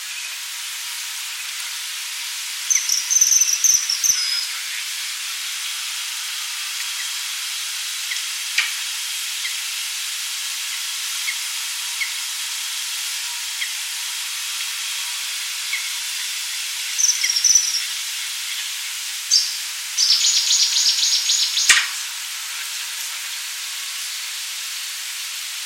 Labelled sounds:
Common Kingfisher (Alcedo atthis)
- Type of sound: call
- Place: Limni Agias, Chania, Crete, Greece
- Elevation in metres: 40
- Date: 2014-10-03 12:00
- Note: H6 Internal mics